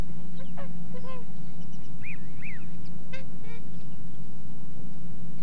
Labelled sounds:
Eurasian Wigeon (Mareca penelope)
- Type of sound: nocturnal flight call
- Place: Carne, Wexford, County Wexford, Ireland
- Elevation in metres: 0
- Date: 2022-09-08 00:00